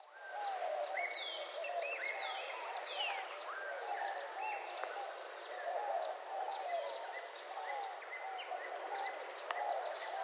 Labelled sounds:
American Yellow Warbler (Setophaga aestiva)
- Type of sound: call
- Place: Guanacaste, Costa Rica
- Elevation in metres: 10
- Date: 2015-03-23 06:30
- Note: Yellow Warbler making chip calls. They were pretty common and seemed to be constantly calling. Pretty much the only North American wood warbler I saw on this trip. I never heard them sing once and I never saw an obvious Mangrove version. All seemed similar to those we have in the North East. I had this as American Yellow Warbler(Setophaga aestiva) but I noticed the range map doesn't cover Costa Rica...so not sure what to enter this as